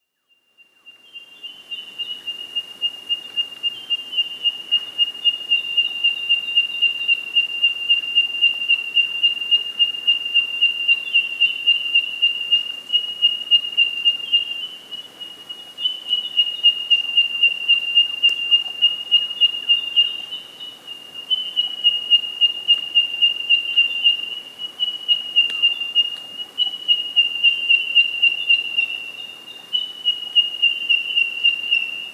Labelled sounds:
Eastern Yellow Robin (Eopsaltria australis)
- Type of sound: song
- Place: Blue Mountains National Park South, New South Wales, Australia
- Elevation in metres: 600
- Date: 2015-05-17 06:30